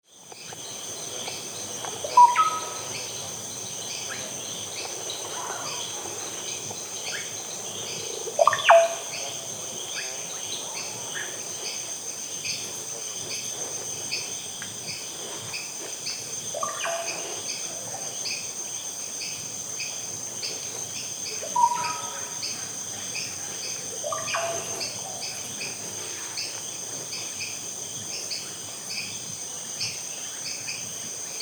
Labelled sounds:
Russet-backed Oropendola (Psarocolius angustifrons)
- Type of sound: call, song
- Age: adult
- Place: Pantiacolla Lodge, Madre de Dios, Peru
- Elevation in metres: 420
- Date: 2019-09-27 15:22